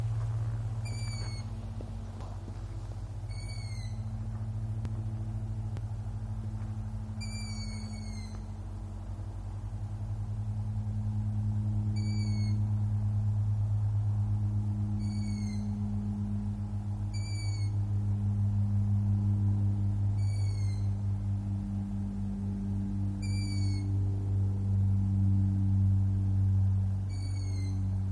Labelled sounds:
Long-eared Owl (Asio otus)
- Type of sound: begging call
- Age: nestling
- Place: Region Hannover (near Uetze), Niedersachsen, Germany
- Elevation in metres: 60
- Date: 2021-06-08 00:15
- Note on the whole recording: Tascam DR-05X – recording not modified. Habitat: Local cemetery with old trees ( lime tree - tilia). One adult bird was seen flying, the juveniles were calling from trees or from the ground. The juvenile owls were seen the next day